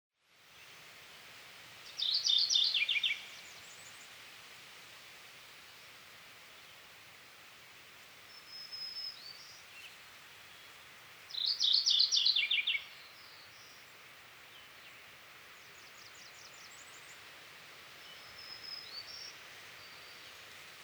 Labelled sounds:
Mourning Warbler (Geothlypis philadelphia)
- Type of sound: song
- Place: northern Connecticut Lakes area, Coos County, New Hampshire, United States
- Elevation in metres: 600
- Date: 2012-06-02 17:29